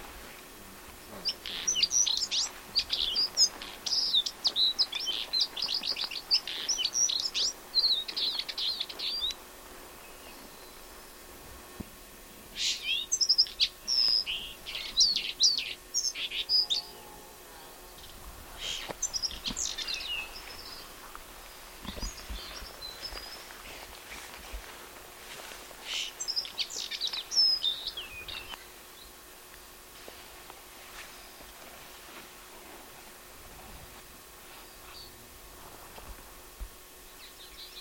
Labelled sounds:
Przevalski's Redstart (Phoenicurus alaschanicus)
- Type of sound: song